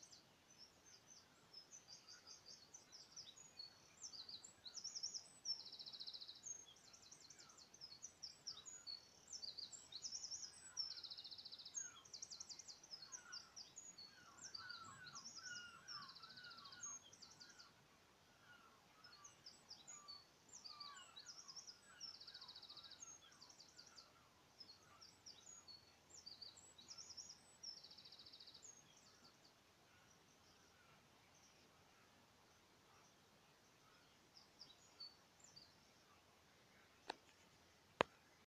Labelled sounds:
Eurasian Wren (Troglodytes troglodytes)
- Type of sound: Song